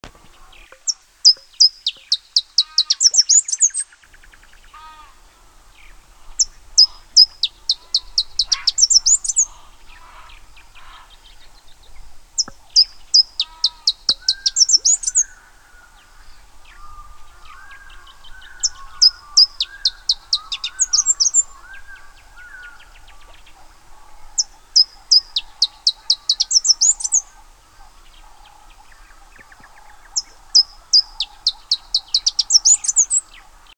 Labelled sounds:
Marico Sunbird (Cinnyris mariquensis)
- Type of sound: song
- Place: Monte Christo, Joe's place, Namibia
- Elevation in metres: 1400
- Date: 2013-11-02 05:52